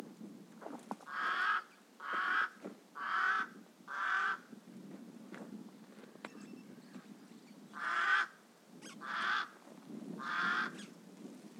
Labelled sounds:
Brown-necked Raven (Corvus ruficollis)
- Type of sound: flight call
- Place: Cidade Velha, Ribeira Grande de Santiago, Ribeira Grande de Santiago, Cape Verde
- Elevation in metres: 320
- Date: 2022-04-13 14:00